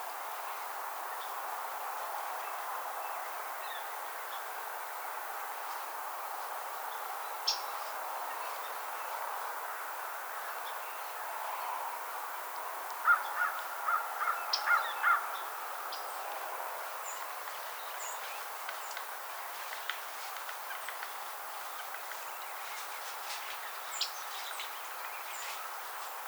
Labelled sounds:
Myrtle Warbler (Setophaga coronata)
- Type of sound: call
- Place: George Washington NF, Indian Grave Ridge, Area, Page County, Virginia, United States
- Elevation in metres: 260
- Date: 2024-01-24 13:59